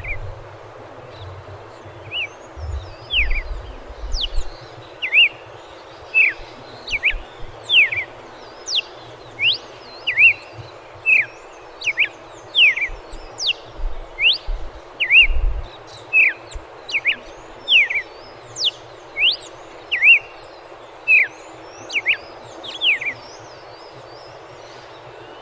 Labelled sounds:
Red-crested Cardinal (Paroaria coronata)
- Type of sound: song